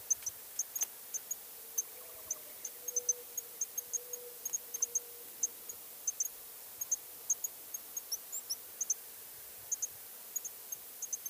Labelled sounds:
Black-throated Sparrow (Amphispiza bilineata)
- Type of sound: call